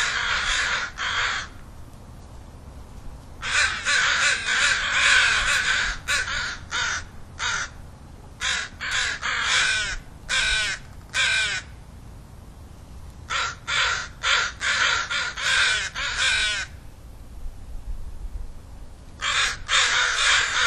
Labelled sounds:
American Crow (Corvus brachyrhynchos)
- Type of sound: call